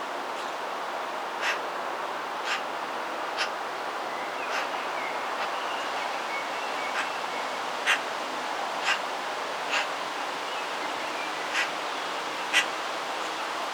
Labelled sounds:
Eurasian Magpie (Pica pica)
- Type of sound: call